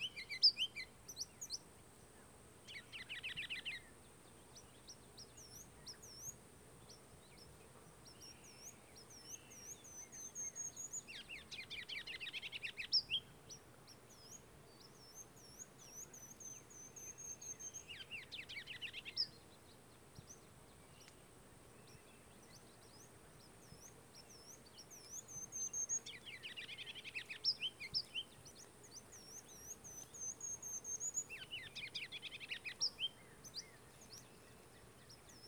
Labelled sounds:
Ruby-crowned Kinglet (Corthylio calendula)